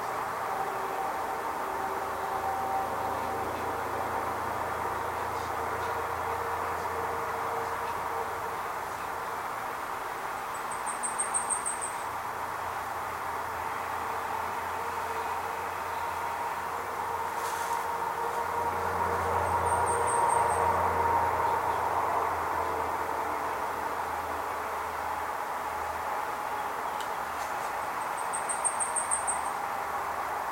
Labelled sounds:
Blackpoll Warbler (Setophaga striata)
- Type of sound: song